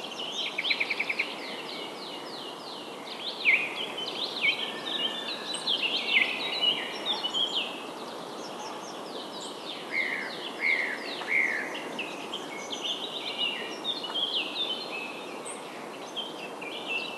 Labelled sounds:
Song Thrush (Turdus philomelos)
- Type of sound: song